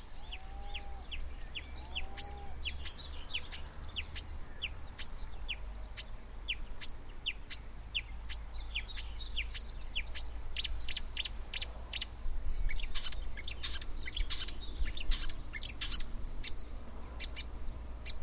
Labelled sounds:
Marsh Warbler (Acrocephalus palustris)
- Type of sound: Song